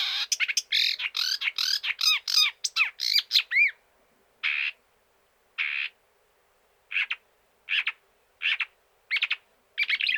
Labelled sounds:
Marsh Warbler (Acrocephalus palustris)
- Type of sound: song